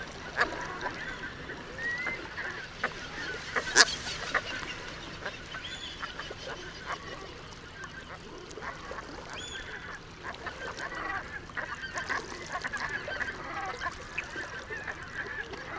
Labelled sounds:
Brant Goose (Branta bernicla)
- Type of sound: flight call
- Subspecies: bernicla
- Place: Oost, Oosterend, Texel, Noord-Holland, Netherlands
- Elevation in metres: 0
- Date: 2015-11-08